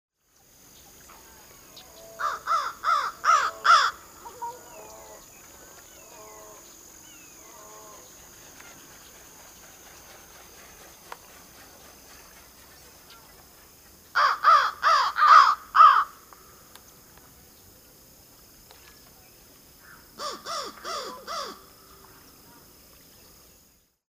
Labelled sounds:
American Crow (Corvus brachyrhynchos)
- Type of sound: call, flight call, wing noise
- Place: River Lakes Conservation Area near Viera, Brevard Co, Florida, United States
- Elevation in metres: 0
- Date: 2016-12-05 08:23
- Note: includes fainter gurgle calls, three flying along river shore, last call after landing